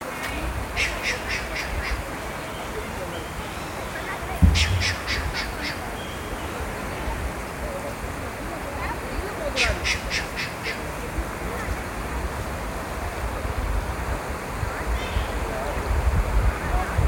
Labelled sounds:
Stork-billed Kingfisher (Pelargopsis capensis)
- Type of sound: alarm call
- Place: South Andaman, Andaman and Nicobar Islands, India
- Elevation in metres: 10
- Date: 2019-08-14 14:30